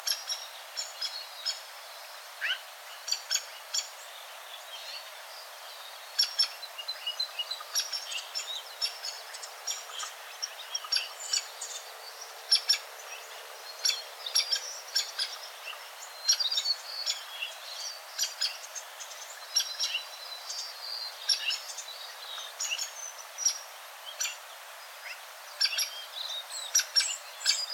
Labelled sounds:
Lewis's Woodpecker (Melanerpes lewis)
- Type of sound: call
- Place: Rd 2, Yolo County, California, United States
- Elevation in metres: 80
- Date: 2020-10-24 10:45
- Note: two animated birds chasing each other around a trunk